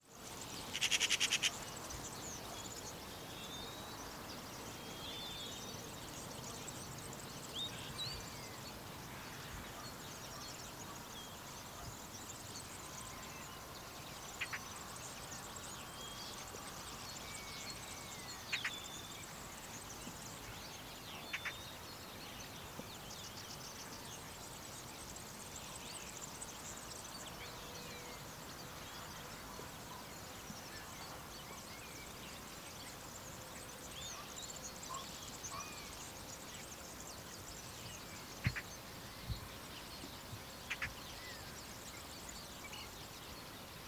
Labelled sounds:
Eurasian Magpie (Pica pica)
- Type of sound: alarm call, call
- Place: Alvega (near Ortiga), Abrantes, Santarém, Portugal
- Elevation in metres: 40
- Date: 2021-02-25 12:30